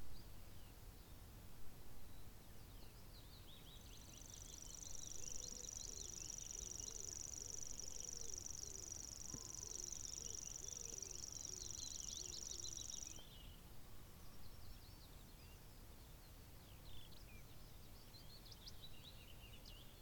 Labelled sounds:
Common Grasshopper Warbler (Locustella naevia)
- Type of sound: song